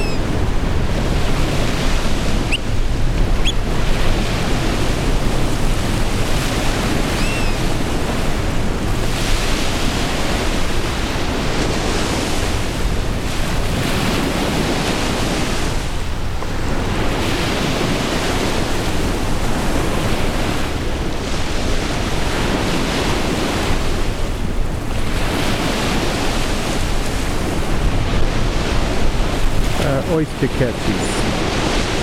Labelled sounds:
American Oystercatcher (Haematopus palliatus)
- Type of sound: call